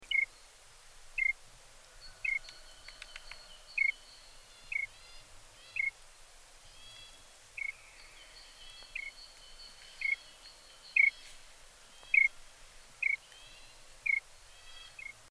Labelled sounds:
Great Grey Shrike (Lanius excubitor)
- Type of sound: song
- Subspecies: excubitor
- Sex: male
- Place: Gmina Mogielnica, Grójec County, Masovian Voivodeship, Poland
- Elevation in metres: 120
- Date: 2014-02-23 11:00